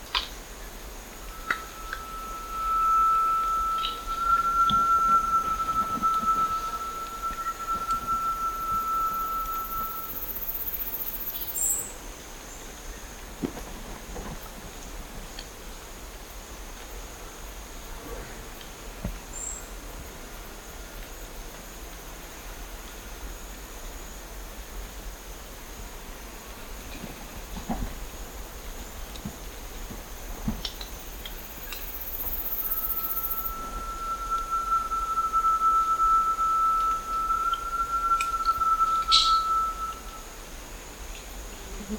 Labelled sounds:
Brazilian Tinamou (Crypturellus strigulosus)
- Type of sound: song
- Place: Palestina, Baures, Itenez, Beni Department, Bolivia
- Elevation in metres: 170
- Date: 2020-11-03 15:13